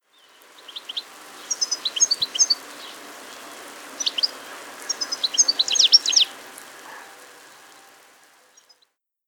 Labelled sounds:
European Goldfinch (Carduelis carduelis)
- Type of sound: song
- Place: Palude di Pellegrina, Verona, Veneto, Italy
- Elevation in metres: 20
- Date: 2013-05-05 07:00